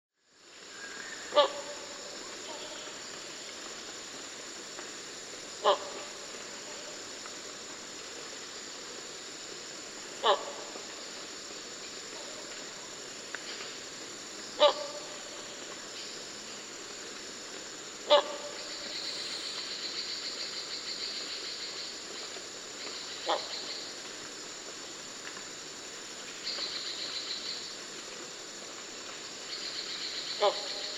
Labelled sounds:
Rhinoceros Hornbill (Buceros rhinoceros)
- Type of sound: call
- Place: Kawag Danum, Sabah, Borneo, Malaysia
- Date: 2017-02-15 17:00